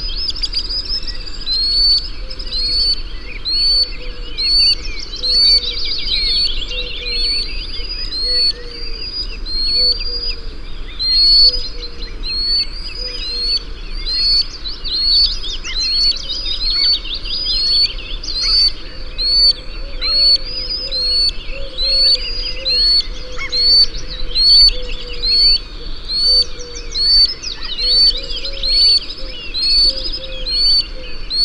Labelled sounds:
Common Sandpiper (Actitis hypoleucos)